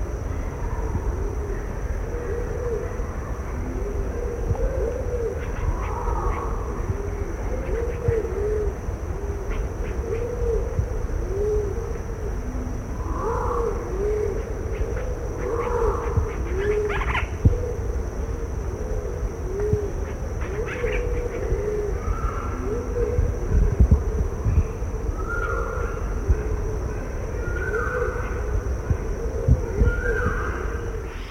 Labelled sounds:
Island Monarch (Monarcha cinerascens)
- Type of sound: call